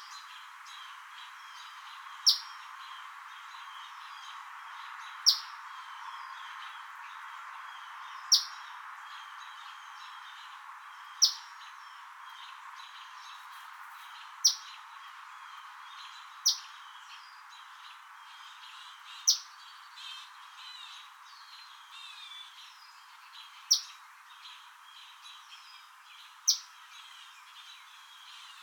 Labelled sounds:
Eastern Phoebe (Sayornis phoebe)
- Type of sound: call